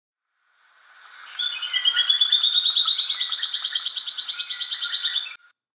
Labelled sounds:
Silvered Antbird (Sclateria naevia)
- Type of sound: song
- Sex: male
- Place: Mata Ciliar em Sinop - Mato Grosso, Brazil
- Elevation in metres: 320
- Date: 2017-09-16 16:00
- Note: Next to a small river. With Lisa Miron and Maickel Sand